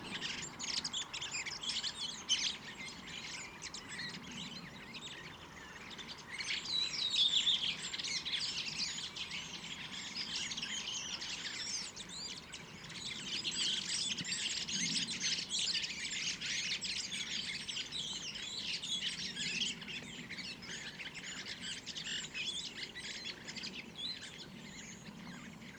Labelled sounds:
Redwing (Turdus iliacus)
- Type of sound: alarm call, call, flight call, song
- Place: Moisson, Yvelines, Île-de-France, France
- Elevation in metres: 30
- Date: 2018-11-24 09:00